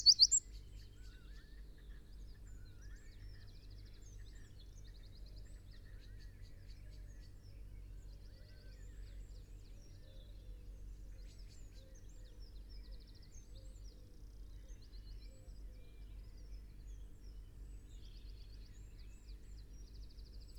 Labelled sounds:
Eurasian Wren (Troglodytes troglodytes)
- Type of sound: song